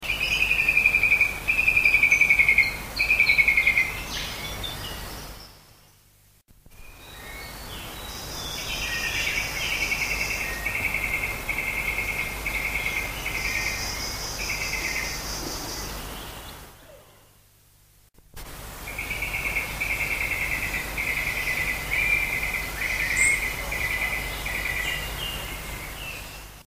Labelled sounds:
Moustached Tinkerbird (Pogoniulus leucomystax)
- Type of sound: call
- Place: Ndundulu, Udzungwa Mts, Iringa Region, Tanzania
- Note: Three series of three different birds. One close and two on a distance only